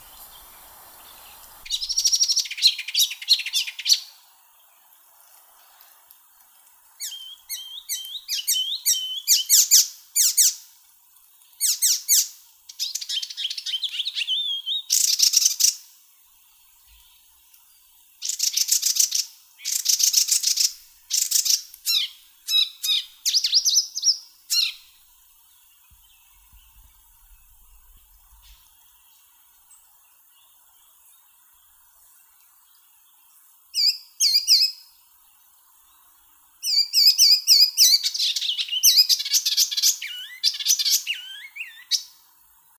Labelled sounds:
Icterine Warbler (Hippolais icterina)
- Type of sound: song